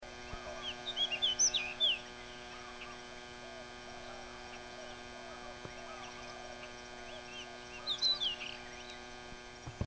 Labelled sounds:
Pied Bush Chat (Saxicola caprata)
- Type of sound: song
- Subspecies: burmanicus
- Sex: male
- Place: Sorng Rokavorn Community Forest, Oddar Meanchey Province, Cambodia
- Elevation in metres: 60
- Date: 2010-11-27 06:10